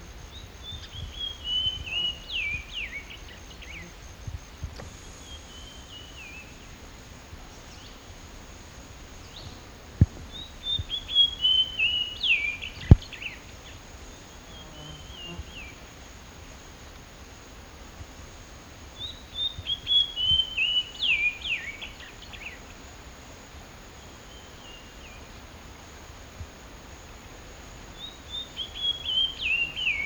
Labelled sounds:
Blue-black Grosbeak (Cyanoloxia cyanoides)